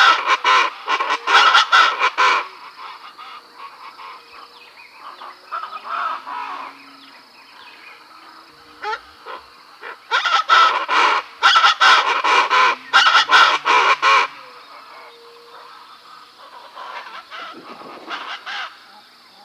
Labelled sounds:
Chaco Chachalaca (Ortalis canicollis)